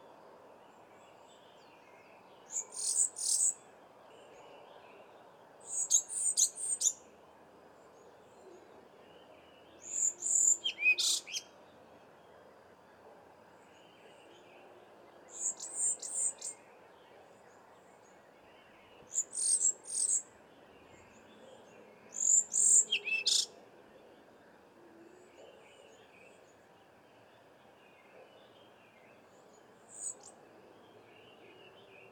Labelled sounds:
Fiscal Flycatcher (Melaenornis silens)
- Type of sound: dawn song